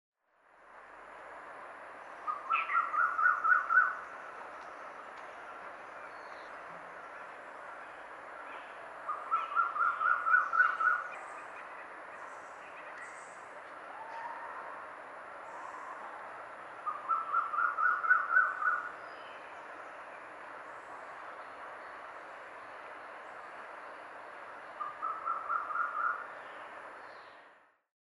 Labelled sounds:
Asian Koel (Eudynamys scolopaceus)
- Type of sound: song
- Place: Kitulgala tea plantations, Sri Lanka
- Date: 2016-03-21 17:00